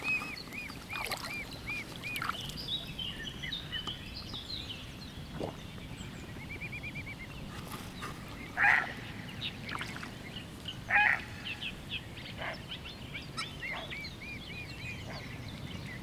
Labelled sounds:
Mute Swan (Cygnus olor)
- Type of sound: alarm call, begging call
- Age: juvenile
- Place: Dahme-Spreewald (near Heidesee), Brandenburg, Germany
- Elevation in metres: 40
- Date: 2018-06-28 06:17
- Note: juvenile (begging call) and adult (alarm call)